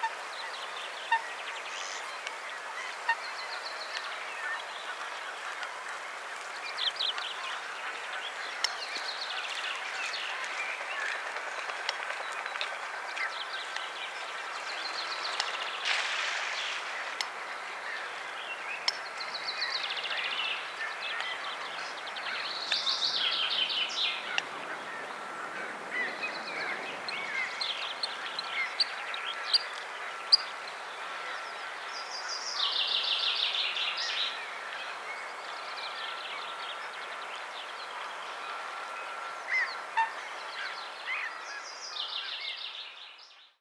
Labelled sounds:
Eurasian Coot (Fulica atra)
- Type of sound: call